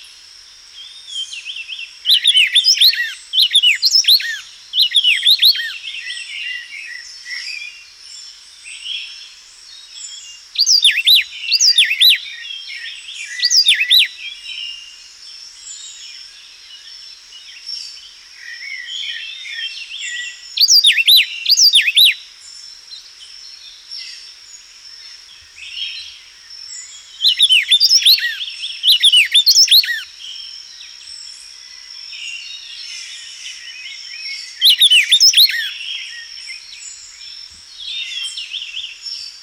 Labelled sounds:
Rufous-breasted Wren (Pheugopedius rutilus)
- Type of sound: song